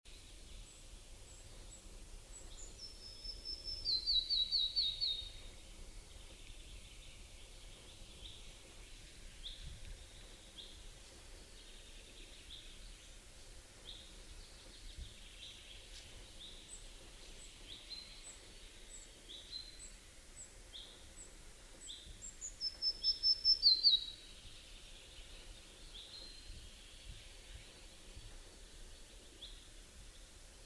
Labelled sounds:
Red-breasted Flycatcher (Ficedula parva)
- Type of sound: song
- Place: Skarbo, Vendelsjön, Uppland, Sweden
- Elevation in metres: 50
- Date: 2011-06-08 04:50
- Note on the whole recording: Second calendar year male. Rather short song, possibly related to age